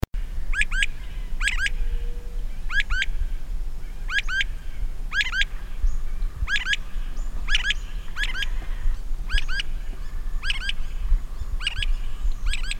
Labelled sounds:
Pied Plover (Hoploxypterus cayanus)
- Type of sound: call
- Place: Rio Mamore, near Pakaas Palafitas Lodge, RO, Brazil
- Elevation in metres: 135
- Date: 2006-08-06 06:37
- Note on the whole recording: a pair on river island